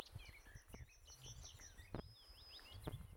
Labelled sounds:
Yellowhammer (Emberiza citrinella)
- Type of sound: song
- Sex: male
- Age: adult
- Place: Plévin, Côtes-d'Armor, Bretagne, France
- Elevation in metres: 190
- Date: 2020-05-16 12:00